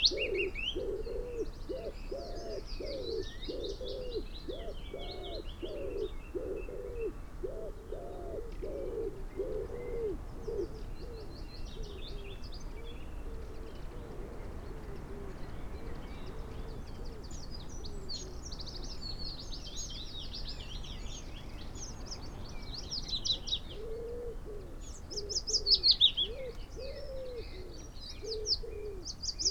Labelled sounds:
Willow Warbler (Phylloscopus trochilus)
- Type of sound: song